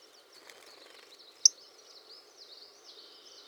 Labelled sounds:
Pallas's Grasshopper Warbler (Helopsaltes certhiola)
- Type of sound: flight call
- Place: Kabansky District, Buryatia, Russian Federation
- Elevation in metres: 440
- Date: 2019-06-26 05:00